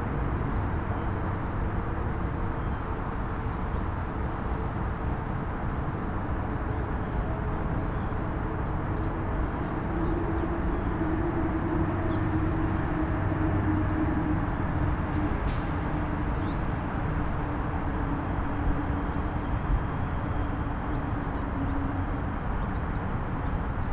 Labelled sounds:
Anaxipha exigua
- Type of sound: calling song